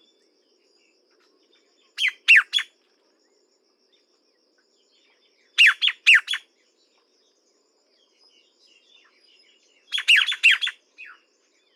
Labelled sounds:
Masked Laughingthrush (Pterorhinus perspicillatus)
- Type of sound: call